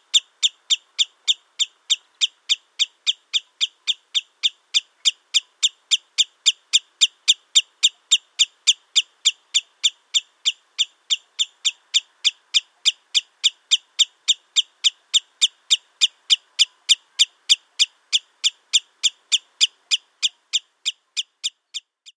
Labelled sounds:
Common Redshank (Tringa totanus)
- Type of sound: alarm call